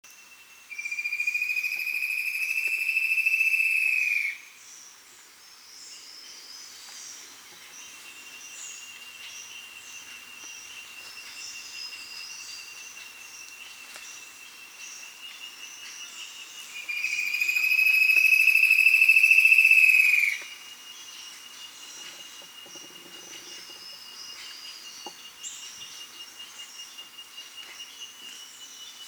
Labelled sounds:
Spot-backed Antshrike (Hypoedaleus guttatus)
- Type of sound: song
- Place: Boa Nova wet forest, Bahia, Brazil
- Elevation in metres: 800
- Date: 2002-07-24 14:25
- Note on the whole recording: humid forest - after playback of pre-recorded tape - c.20 m up